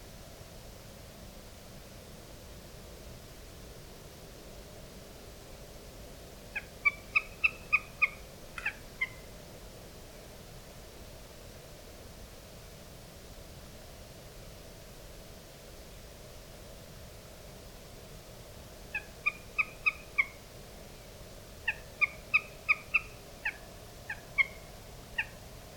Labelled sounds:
Eurasian Jay (Garrulus glandarius)
- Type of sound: imitation